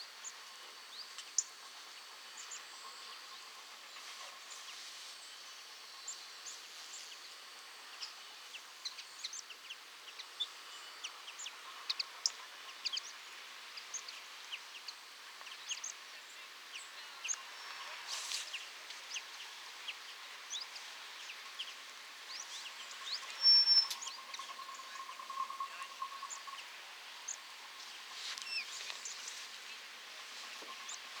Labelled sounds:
Meadow Pipit (Anthus pratensis)
- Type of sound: flight call
- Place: Lège-Cap-Ferret, Gironde, Nouvelle-Aquitaine, France
- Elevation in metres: 10
- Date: 2019-10-22 09:00